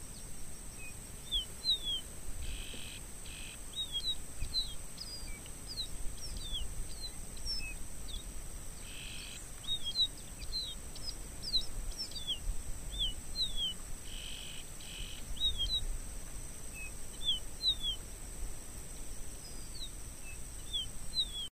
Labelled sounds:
Rufous-rumped Seedeater (Sporophila hypochroma)
- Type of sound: song